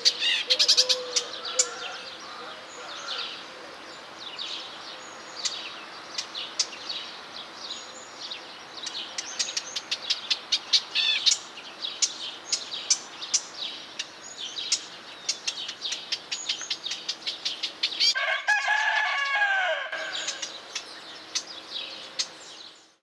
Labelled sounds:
Western Olivaceous Warbler (Iduna opaca)